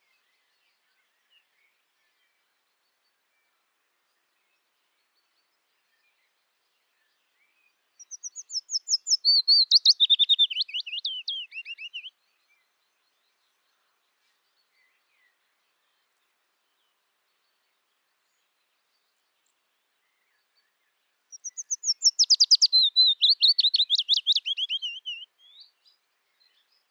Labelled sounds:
Willow Warbler (Phylloscopus trochilus)
- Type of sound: song